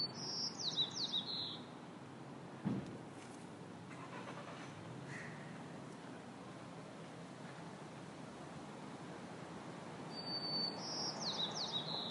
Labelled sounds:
White-crowned Sparrow (Zonotrichia leucophrys)
- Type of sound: song
- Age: adult
- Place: Whistler, Squamish-Lillooet, British Columbia, Canada
- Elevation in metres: 650
- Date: 2019-06-21 18:28
- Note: This recording was not significantly modified. The White-crowned Sparrow in question here was observed in a fairly urban environment, particularly close to the Whistler Public Library and a road (you can hear a car starting in the recording). There is a small park nearby, with spruce and birch trees, as well as various shrubbery that I am not horticulturally skilled enough to name. I did not see the bird, I only heard it singing. I am fairly certain this was a male bird, but since female song is known from this species, and since I am unfamiliar with it, I'd prefer to leave this at "sex uncertain." The weather was clear, approaching sunset as I recall